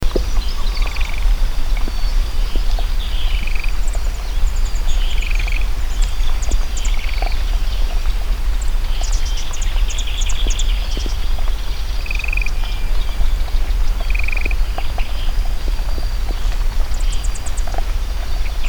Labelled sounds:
Madagascar Rail (Rallus madagascariensis)
- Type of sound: call
- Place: Bemanevika, Bealanana District, Mahajanga Province, Madagascar
- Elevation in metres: 1600
- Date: 2020-12-03 09:30